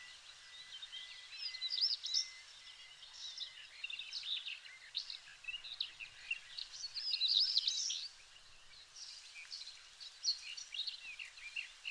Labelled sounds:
European Stonechat (Saxicola rubicola)
- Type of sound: song
- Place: la godeliniere, Saint-Mars-du-Désert, Loire-Atlantique, Pays de la Loire, France
- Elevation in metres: 20
- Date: 2022-04-28 12:39